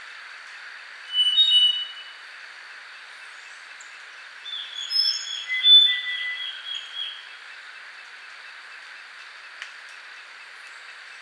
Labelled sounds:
Black-faced Solitaire (Myadestes melanops)
- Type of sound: song